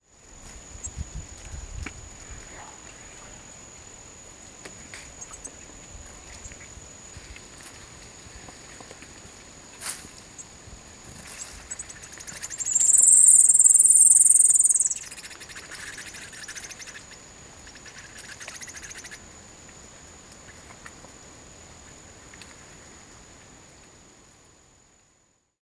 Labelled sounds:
Zapata Sparrow (Torreornis inexpectata)
- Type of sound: call, song
- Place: La Turba, Cienaga de Zapata, Matanzas, Cuba
- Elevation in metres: 10
- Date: 2013-02-13 09:08